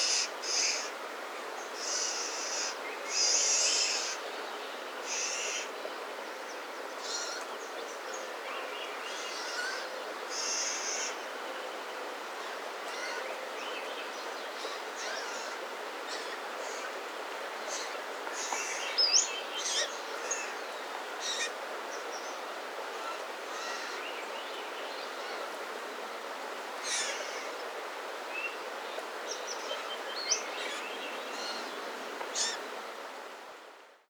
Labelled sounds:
California Scrub Jay (Aphelocoma californica)
- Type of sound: begging call
- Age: juvenile
- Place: Los Osos, Montana de Oro State Park, Coon Creek Trail, California, United States
- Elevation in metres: 50
- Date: 2020-05-21 8:42
- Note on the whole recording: Bird in coast oak thicket. (Sennheiser ME62 omni mic, 24 inch Roché parabola, Marantz PMD 661)